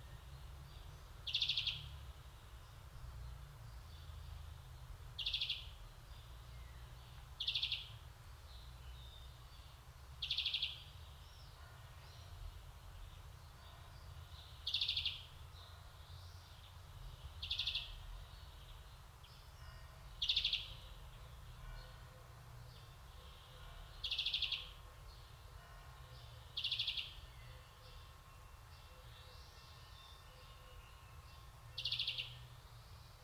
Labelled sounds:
European Greenfinch (Chloris chloris)
- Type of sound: song